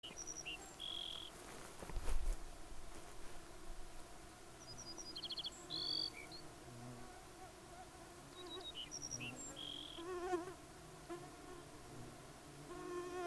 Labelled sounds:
Little Bunting (Emberiza pusilla)
- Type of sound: song
- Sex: male
- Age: adult
- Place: Momskiy Natsional'nyy Ulus, Sakha Republic, Russian Federation
- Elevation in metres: 440
- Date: 2021-06-14 10:00